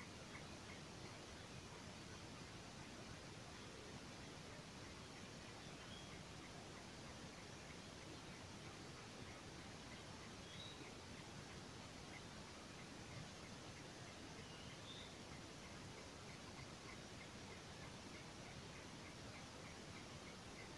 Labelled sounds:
Blackish Tapaculo (Scytalopus latrans)
- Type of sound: song